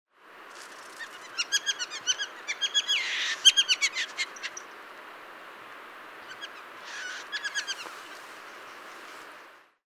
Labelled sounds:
Tibetan Babax (Pterorhinus koslowi)
- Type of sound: call
- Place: Kanda Shan valley, Nangqian, Qinghai, China
- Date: 2019-07-13 17:00